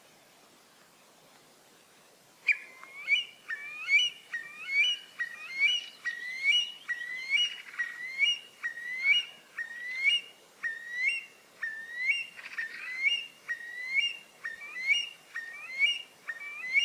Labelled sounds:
Eurasian Curlew (Numenius arquata)
- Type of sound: call
- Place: Tolga, Hedmark, Norway
- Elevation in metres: 750
- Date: 2014-06-14 05:00